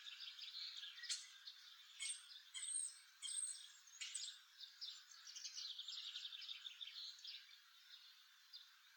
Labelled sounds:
Common Starling (Sturnus vulgaris)
- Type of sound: call, imitation
- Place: Wrocław, Wrocław, Województwo dolnośląskie, Poland
- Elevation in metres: 120
- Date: 2019-03-30 09:00